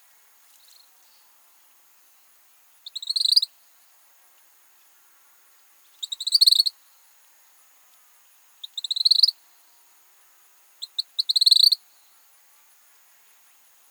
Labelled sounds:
Grey Kingbird (Tyrannus dominicensis)